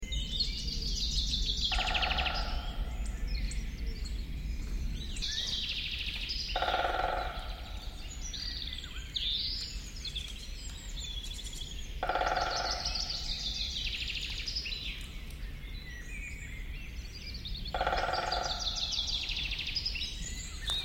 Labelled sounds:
Great Spotted Woodpecker (Dendrocopos major)
- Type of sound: drumming, pinson des arbres
- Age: adult
- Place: Vaux-en-Bugey, Ain, Auvergne-Rhône-Alpes, France
- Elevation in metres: 600
- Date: 2020-03-17 07:00